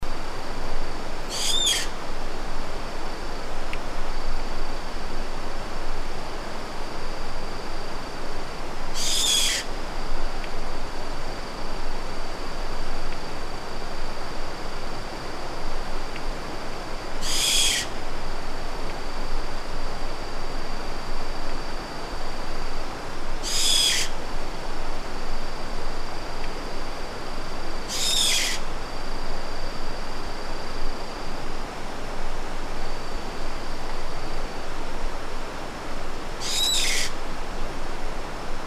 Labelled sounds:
Sulawesi Masked Owl (Tyto rosenbergii)
- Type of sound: song
- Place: Sulawesi; Sedoa Valley, Indonesia
- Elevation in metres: 1200
- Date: 2011-08-09 19:00